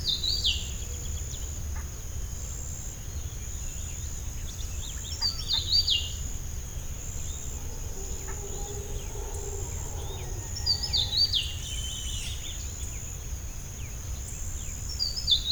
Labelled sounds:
Isthmian Wren (Cantorchilus elutus)
- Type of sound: song